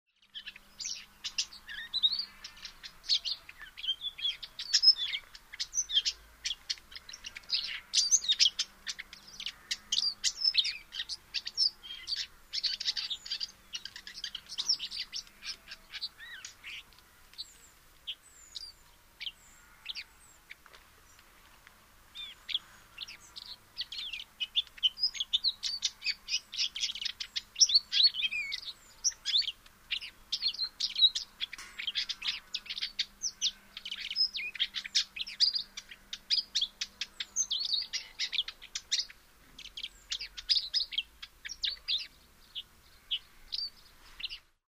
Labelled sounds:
Blyth's Reed Warbler (Acrocephalus dumetorum)
- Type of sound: song
- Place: Kurty-Kanshengel road, Kazakhstan
- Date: 2023-05-24 14:00